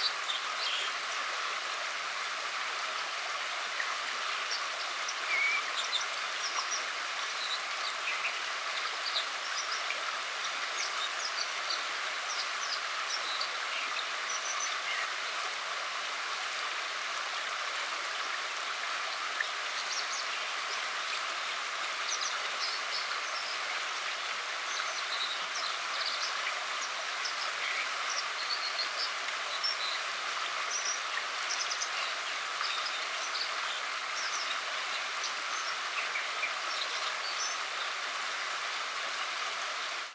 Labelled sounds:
White-throated Dipper (Cinclus cinclus)
- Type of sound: song